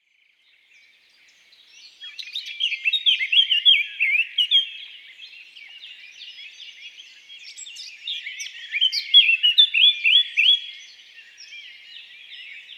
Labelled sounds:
Eurasian Blackcap (Sylvia atricapilla)
- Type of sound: song
- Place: Sierra de las Nieves (near Ojén), Málaga, Andalusia, Spain
- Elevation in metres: 850
- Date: 2014-06-11 06:00